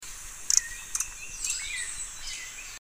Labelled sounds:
Charming Hummingbird (Polyerata decora)
- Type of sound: call
- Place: Las Esquinas Rainforest Lodge, Puntarenas, Costa Rica
- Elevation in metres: 100
- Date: 2011-02-07 10:10
- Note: calls from a flying male bird